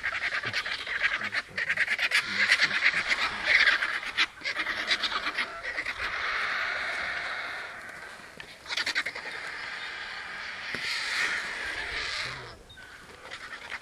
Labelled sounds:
Griffon Vulture (Gyps fulvus)
- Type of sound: call